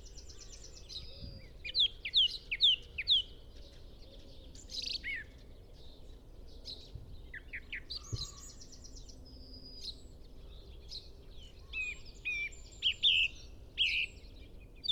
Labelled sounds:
Song Thrush (Turdus philomelos)
- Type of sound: song